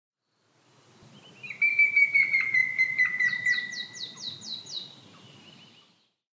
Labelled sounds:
Grey-headed Woodpecker (Picus canus)
- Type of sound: song
- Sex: female
- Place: Gysinge area, Sweden
- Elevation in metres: 50
- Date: 2012-04-04 09:00
- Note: Same bird on XC98173 - XC98175